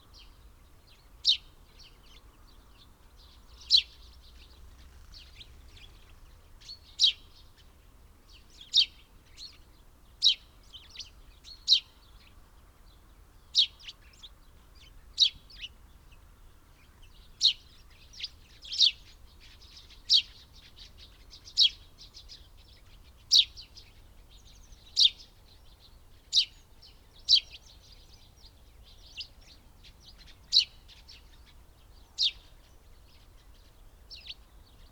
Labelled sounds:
Eurasian Tree Sparrow (Passer montanus)
- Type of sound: call, flight call
- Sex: female, male
- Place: Ryedale District (near West Lutton), North Yorkshire, England, United Kingdom
- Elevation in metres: 90
- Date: 2014-01-11 08:20
- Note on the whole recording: Small flock of tree sparrow ... unfiltered ... binaural dummy head ... time edit from 1hr 10min recording ... 9 of 9